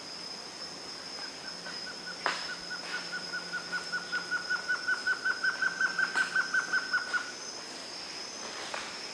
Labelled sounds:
Guianan Trogon (Trogon violaceus)
- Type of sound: song
- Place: Brownsweg, Brokopondo, Suriname
- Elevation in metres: 480
- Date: 2019-02-25 00:00